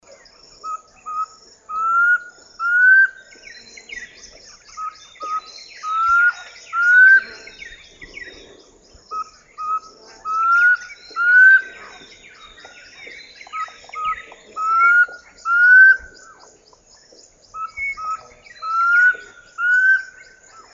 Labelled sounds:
Black Cuckoo (Cuculus clamosus)
- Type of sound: Call
- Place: South Luangwa National Park Home, Zambia
- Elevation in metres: 510
- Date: 2003-10-13 15:00